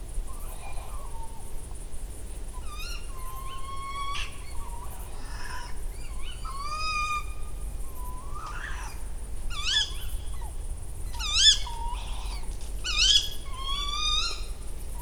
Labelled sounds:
Tawny Owl (Strix aluco)